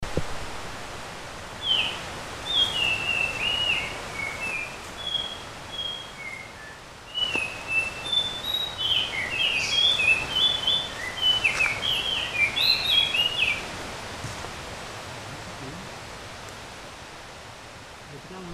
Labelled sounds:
White-browed Shortwing (Brachypteryx montana)
- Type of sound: song
- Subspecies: montana
- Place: Gunung Gede National Park, Java, Indonesia
- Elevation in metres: 2150
- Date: 2010-06-10